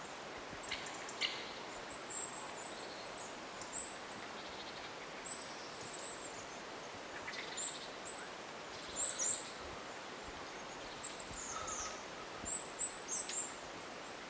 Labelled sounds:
Goldcrest (Regulus regulus)
- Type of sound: alarm call